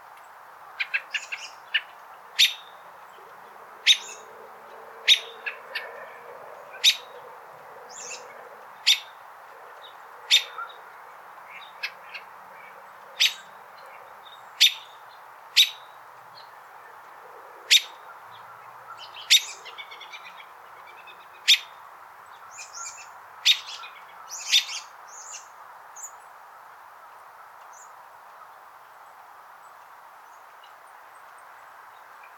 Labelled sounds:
American Robin (Turdus migratorius)
- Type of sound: call